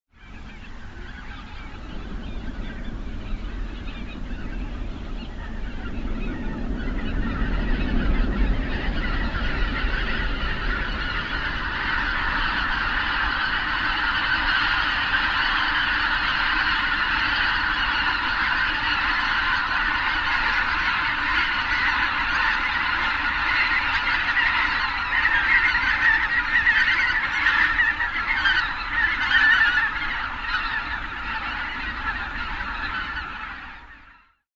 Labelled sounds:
Greater White-fronted Goose (Anser albifrons)
- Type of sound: call
- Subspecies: albifrons
- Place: Gülpe, Brandenburg, Germany
- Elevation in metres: 24
- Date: 2008-03-07 18:30
- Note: Wing rushing and calls of a greater flock departing for sleeping site (low volume level at the beginning!)